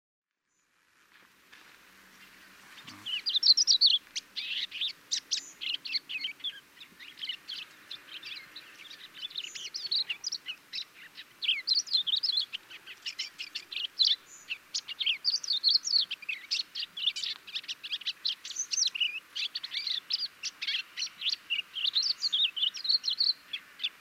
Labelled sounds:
Yellow-bellied Eremomela (Eremomela icteropygialis)
- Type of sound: song
- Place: Awash National Park, Ethiopia
- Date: 2015-12-05 14:00
- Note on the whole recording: Long song